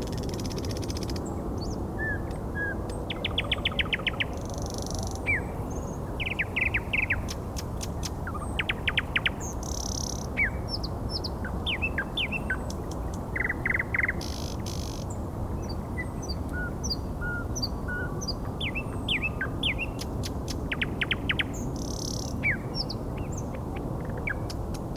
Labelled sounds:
Thrush Nightingale (Luscinia luscinia)
- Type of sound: song